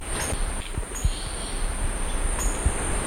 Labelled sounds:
Crimson-bellied Woodpecker (Campephilus haematogaster)
- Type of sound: call
- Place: Nusagandi NP, Panama
- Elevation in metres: 600
- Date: 1995-04-16
- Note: ID certainty 100%. (Archiv. tape 27 side A track 16 seq. A)